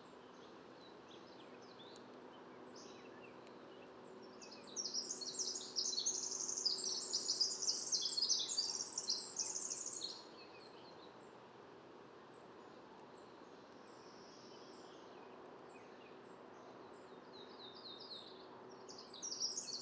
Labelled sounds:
Pacific Wren (Troglodytes pacificus)
- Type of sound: song